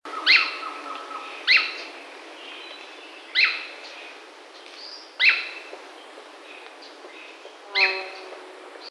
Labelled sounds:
Blue Manakin (Chiroxiphia caudata)
- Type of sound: call
- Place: Pindobas IV, Conceicao do Castelo-ES, Espírito Santo, Brazil
- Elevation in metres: 1100
- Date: 2004-09-06 00:00